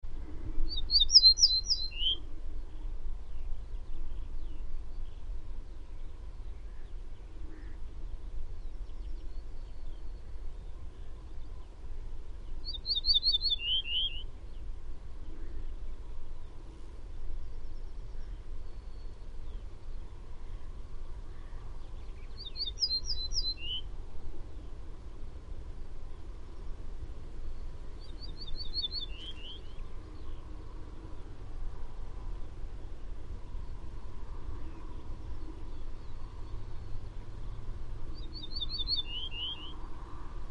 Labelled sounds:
Ortolan Bunting (Emberiza hortulana)
- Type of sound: song
- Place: Enköping, Uppsala län, Sweden
- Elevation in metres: 30
- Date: 2015-06-23 12:00